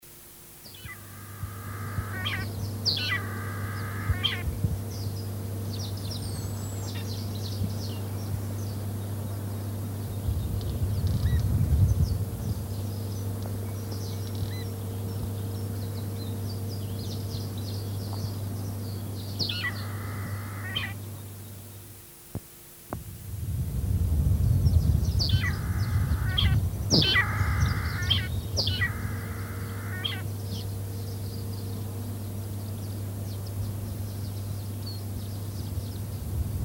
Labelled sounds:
Vegetarian Finch (Platyspiza crassirostris)
- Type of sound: song
- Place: Galápagos: highlands of Santa Cruz, Ecuador
- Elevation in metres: 650
- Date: 1979-02-22
- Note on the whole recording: 3 cuts of same bird